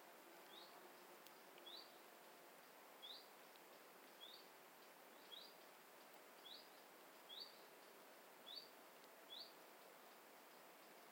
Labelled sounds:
Common Chiffchaff (Phylloscopus collybita)
- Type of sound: call